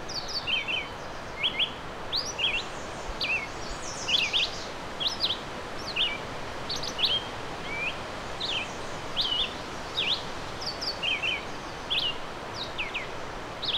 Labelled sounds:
Red-eyed Vireo (Vireo olivaceus)
- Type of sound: song